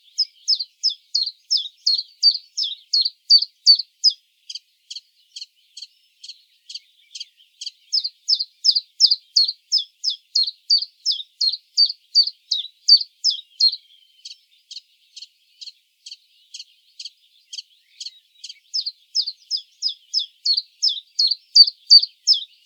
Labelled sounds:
Common Chiffchaff (Phylloscopus collybita)
- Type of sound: song